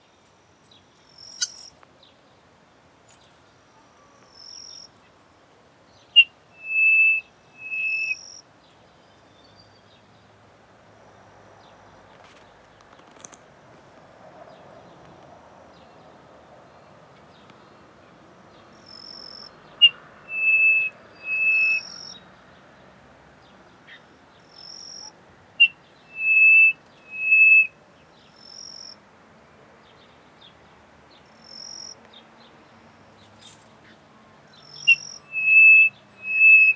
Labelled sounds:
Little Grassbird (Poodytes gramineus)
- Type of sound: song
- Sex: male
- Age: adult
- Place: Port Adelaide, City of Port Adelaide Enfield, South Australia, Australia
- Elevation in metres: 0
- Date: 2023-02-12 07:08
- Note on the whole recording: A single singing bird ,skulking low down in dense typha reeds. Habitat: A small storm water catchment and retention pond. It is polluted with plastics and other garbage from storm water inflow. Situated in a lite industrial zone adjacent to a large factory and warehouse. The pond is not adequately maintained or afforded any sort of protection by the shire which is a great shame. Post Edits: Intrusive low frequency traffic noise attenuated below 300hrtz to 12db with a high pass filter. Focal sounds normalized to -3db